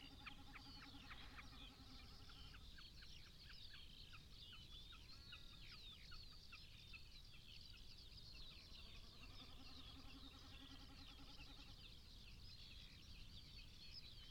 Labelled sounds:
Common Snipe (Gallinago gallinago)